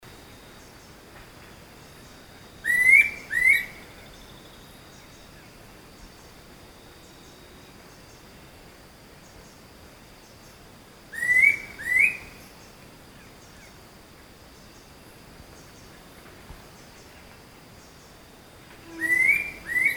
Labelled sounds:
Santa Marta Antpitta (Grallaria bangsi)
- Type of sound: song
- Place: Colombia San Lorenzo Ridge, Santa Marta Mts, Magdalena, Colombia
- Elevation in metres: 2470
- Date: 2012-01-17 13:36